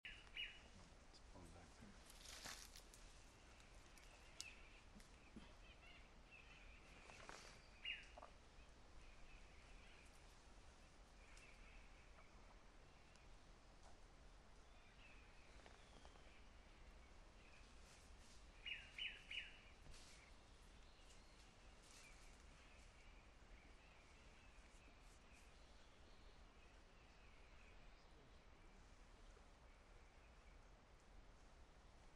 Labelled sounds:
Yungas Manakin (Chiroxiphia boliviana)
- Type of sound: call
- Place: Refugio Los Volcanes, Santa Cruz, Bolivia
- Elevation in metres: 1100
- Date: 2016-09-06 15:30
- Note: Same adult male as in XC351107